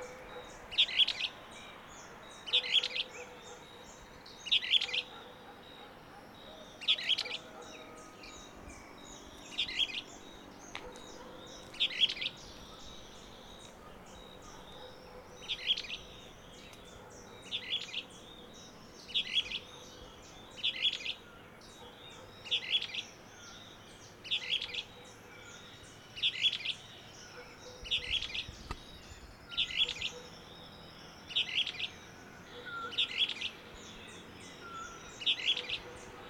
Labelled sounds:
Large Elaenia (Elaenia spectabilis)